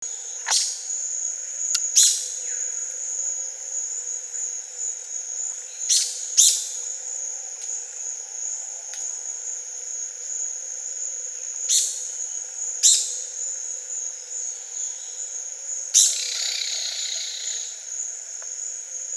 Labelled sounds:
Chestnut-belted Gnateater (Conopophaga aurita)
- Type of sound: alarm call
- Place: Portel, state of Pará., Brazil
- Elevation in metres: 70
- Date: 2021-09-15 06:00